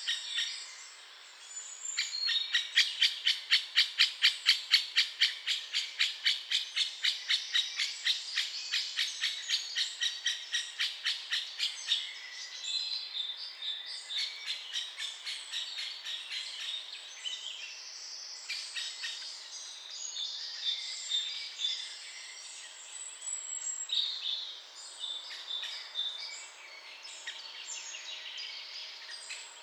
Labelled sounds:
Middle Spotted Woodpecker (Dendrocoptes medius)